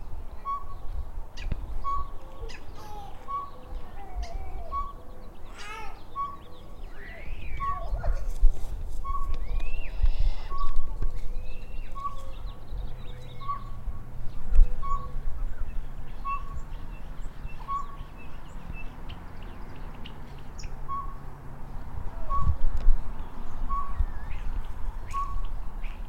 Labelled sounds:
Northern Pygmy Owl (Glaucidium californicum)
- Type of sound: song